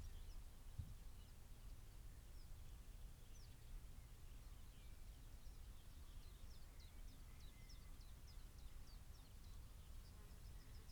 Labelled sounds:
Common Whitethroat (Curruca communis)
- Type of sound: song